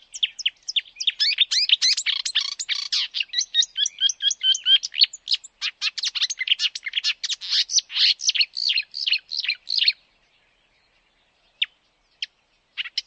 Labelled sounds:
Marsh Warbler (Acrocephalus palustris)